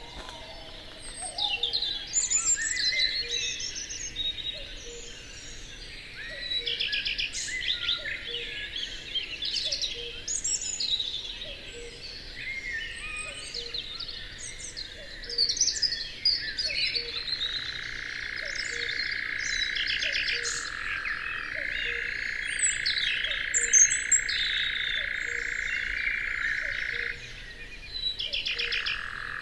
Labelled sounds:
European Nightjar (Caprimulgus europaeus)
- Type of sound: song